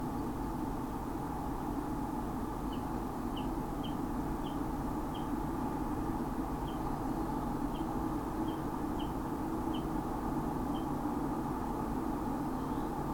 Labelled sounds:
Water Rail (Rallus aquaticus)
- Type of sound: flight call, nocturnal flight call
- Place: Great Britain (near Shirley), West Midlands, England, United Kingdom
- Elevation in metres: 130
- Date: 2019-10-28 06:00
- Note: This species was recorded at the end of a nocmig session running from 17.22 to 06.03 on the 28/29th October. Running the recording through the BirdNet app suggests the species involved is 100% Parrot Crossbill Loxia pytyopsittacus, From Discussions resolved species involved is a Water Rail, some affirmations and no dissenters